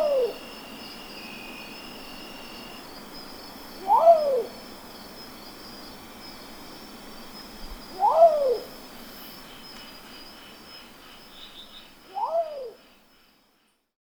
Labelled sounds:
Long-tailed Potoo (Nyctibius aethereus)
- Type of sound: canto